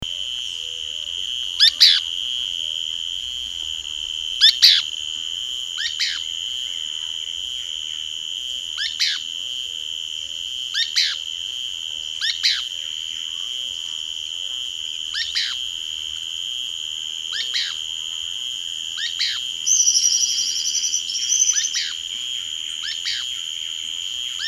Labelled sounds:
Pale-breasted Spinetail (Synallaxis albescens)
- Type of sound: call
- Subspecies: josephinae
- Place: Chocopot, nw Paramaribo, Suriname
- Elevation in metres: 10
- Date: 2019-07-23 08:42